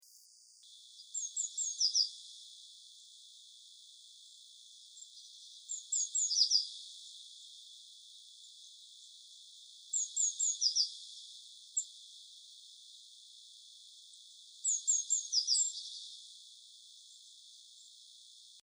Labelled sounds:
Eurasian Blue Tit (Cyanistes caeruleus)
- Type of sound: song
- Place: Berlin, Berlin, Germany
- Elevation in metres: 30
- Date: 2013-02-15 19:00
- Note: Recorded from my balcony near the Tiergarten, Berlin. The clip was edited to remove street sounds